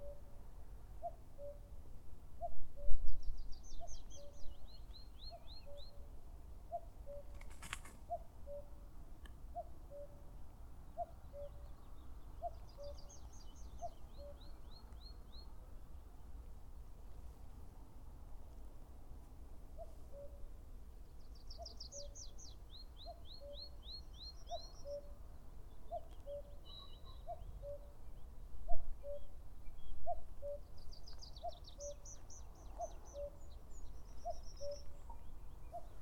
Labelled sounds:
Common Cuckoo (Cuculus canorus)